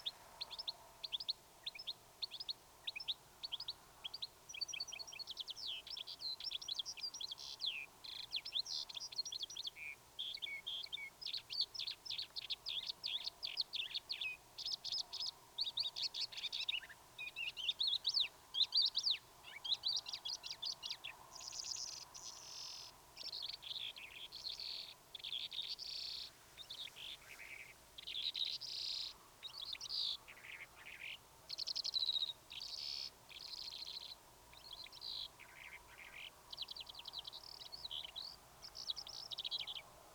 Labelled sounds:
Calandra Lark (Melanocorypha calandra)
- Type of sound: song